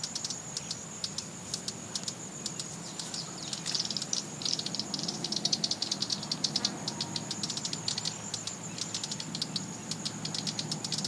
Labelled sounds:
Green Kingfisher (Chloroceryle americana)